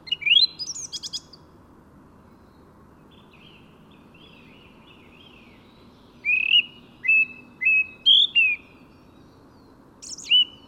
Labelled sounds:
Song Thrush (Turdus philomelos)
- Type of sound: song